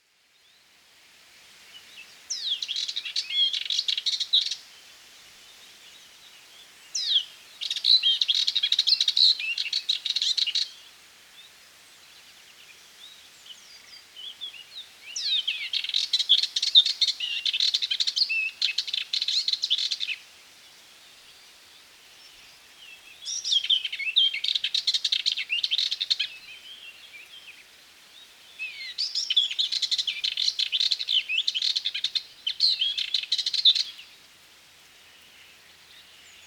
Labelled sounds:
Sardinian Warbler (Curruca melanocephala)
- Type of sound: song
- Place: Sierra de las Nieves (near Ojén), Málaga, Andalusia, Spain
- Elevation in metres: 850
- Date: 2014-06-11 07:30